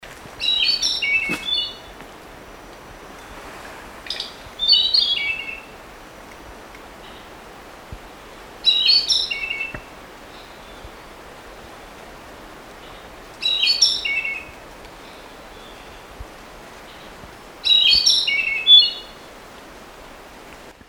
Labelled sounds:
Black-headed Nightingale-Thrush (Catharus mexicanus)
- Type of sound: song
- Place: Verrugosa Trail, Fortuna (Atlantic Slope), Panama
- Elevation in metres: 1000
- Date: 2011-02-19